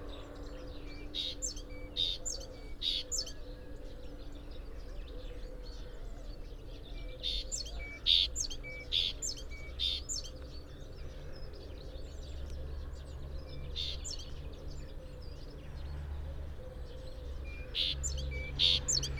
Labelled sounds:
Great Tit (Parus major)
- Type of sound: call